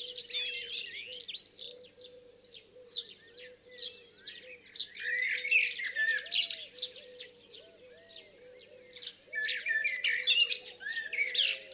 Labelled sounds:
Common Blackbird (Turdus merula)
- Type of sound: song